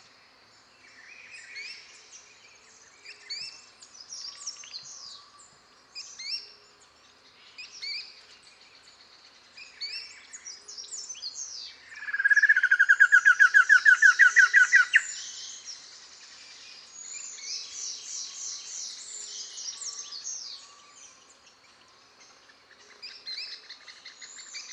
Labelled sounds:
Giant Antshrike (Batara cinerea)
- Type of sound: song